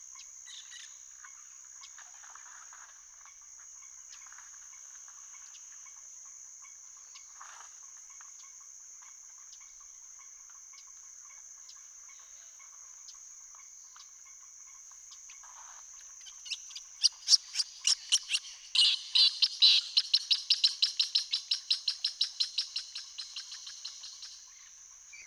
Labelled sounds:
Northern Jacana (Jacana spinosa)